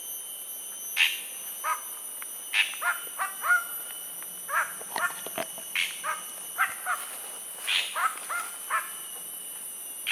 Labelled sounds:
Greater Racket-tailed Drongo (Dicrurus paradiseus)